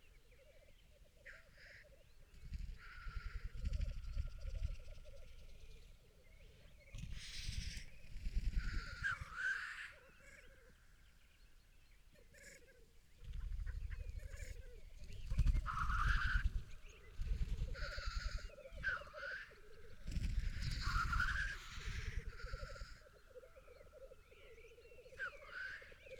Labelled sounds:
Black Grouse (Lyrurus tetrix)